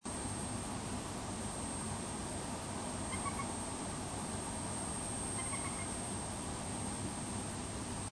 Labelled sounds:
Common Moorhen (Gallinula chloropus)
- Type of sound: nocturnal flight call
- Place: Edinburgh, Edinburgh, Scotland, United Kingdom
- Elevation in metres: 80
- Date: 2022-03-07 1:14
- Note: AudioMoth NFC